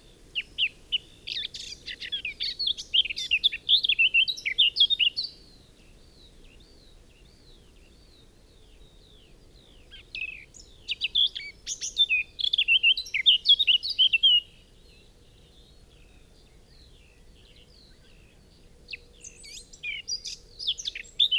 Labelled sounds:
Eurasian Blackcap (Sylvia atricapilla)
- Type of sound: song